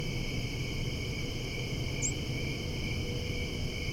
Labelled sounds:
American Redstart (Setophaga ruticilla)
- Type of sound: nocturnal flight call
- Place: Cavan-Monaghan (near Millbrook), Peterborough County, Ontario, Canada
- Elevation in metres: 240
- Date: 2021-08-20 00:30